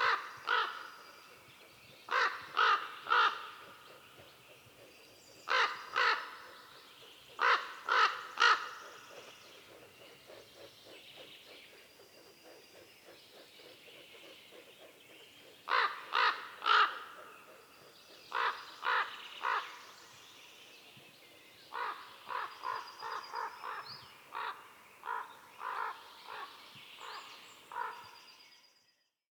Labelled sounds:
Northern Raven (Corvus corax)
- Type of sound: flight call